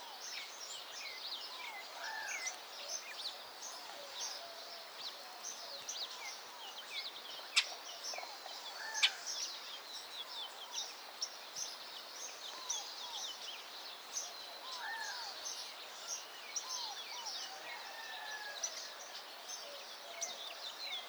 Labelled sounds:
Scott's Oriole (Icterus parisorum)
- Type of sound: song